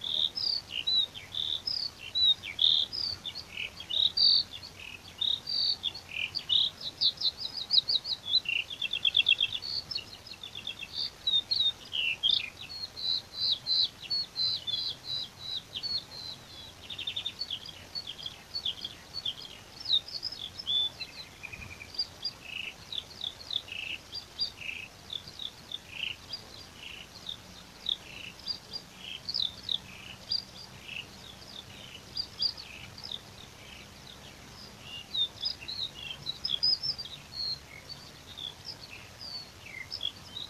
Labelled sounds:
Eurasian Skylark (Alauda arvensis)
- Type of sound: song